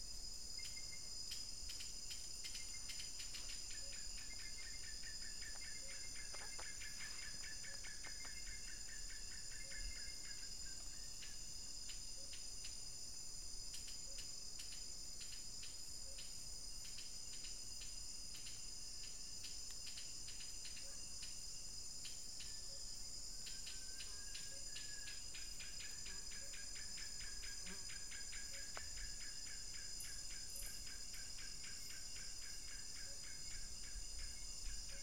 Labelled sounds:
Red-tailed Bristlebill (Bleda syndactylus)
- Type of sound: call, song
- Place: Lompole, Bandundu, Mai-Ndombe, Congo (Democratic Republic)
- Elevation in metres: 360
- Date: 2022-12-22